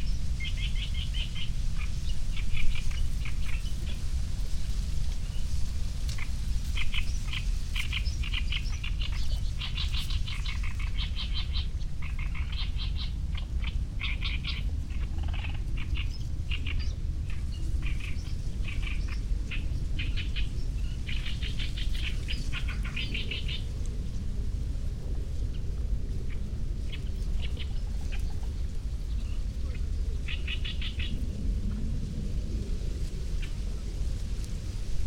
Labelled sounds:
Oriental Reed Warbler (Acrocephalus orientalis)
- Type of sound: song